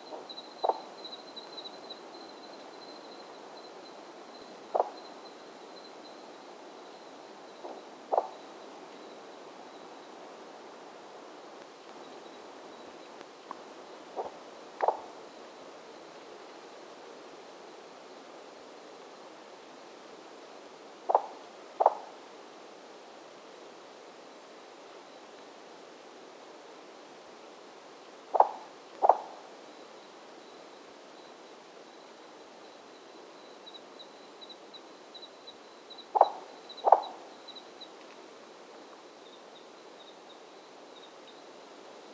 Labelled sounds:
Cinnabar Boobook (Ninox ios)
- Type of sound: song